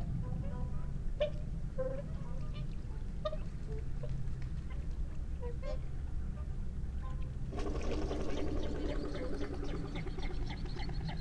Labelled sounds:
Whooper Swan (Cygnus cygnus)